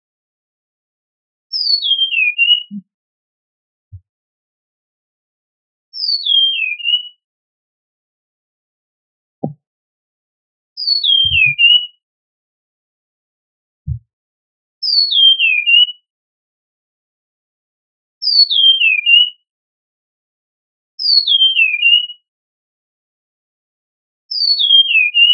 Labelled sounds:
White-breasted Wood Wren (Henicorhina leucosticta)
- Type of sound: song
- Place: Cerro, Panama
- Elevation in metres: 800
- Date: 2010-05-30 10:30
- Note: recording has noise reduction